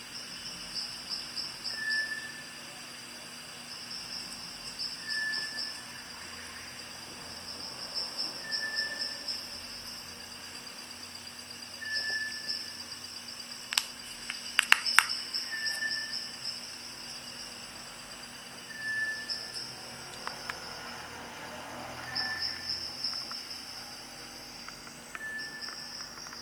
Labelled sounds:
Bartlett's Tinamou (Crypturellus bartletti)
- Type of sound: song